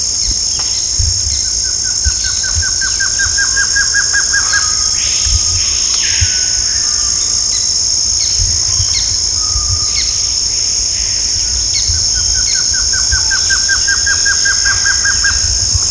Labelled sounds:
Blue-crowned Trogon (Trogon curucui)
- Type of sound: call
- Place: Cocha Cashu Biological Station, Manu National Park, Peru
- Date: 2001-09-07
- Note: series of three bouts of calling. Habitat: Evergreen lowland forest, Flood plain forest. Ref: CC6A720